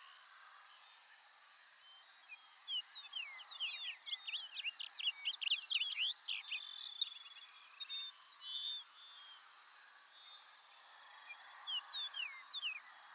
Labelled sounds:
Grasshopper Sparrow (Ammodramus savannarum)
- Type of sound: song